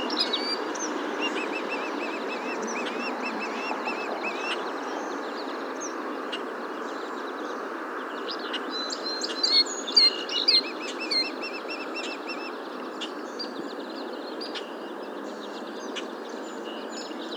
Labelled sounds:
Western Osprey (Pandion haliaetus)